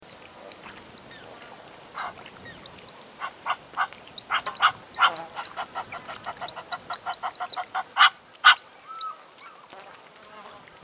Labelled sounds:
Reed Cormorant (Microcarbo africanus)
- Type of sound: call
- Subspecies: africanus
- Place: Lake Manyara National Park, road loop to lake, Babati, Arusha, Tanzania
- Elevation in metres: 950
- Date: 2017-10-31 10:19